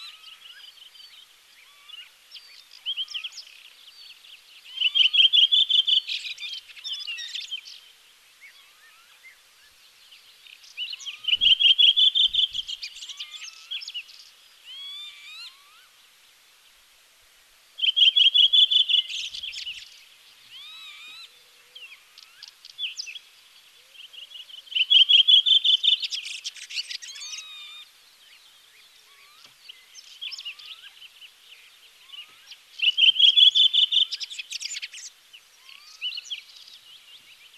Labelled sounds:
Redwing (Turdus iliacus)
- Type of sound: song